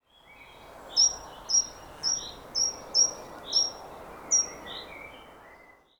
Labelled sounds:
Short-toed Treecreeper (Certhia brachydactyla)
- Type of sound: call
- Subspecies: brachydactyla
- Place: Saint-Vallier-de-Thiey, Alpes-Maritimes, Provence-Alpes-Côte d'Azur, France
- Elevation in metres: 650
- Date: 2016-05-26 19:40